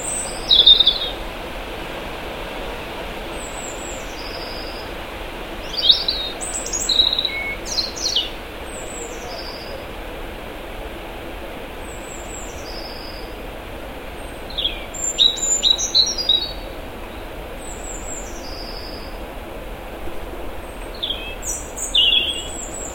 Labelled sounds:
European Robin (Erithacus rubecula)
- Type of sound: song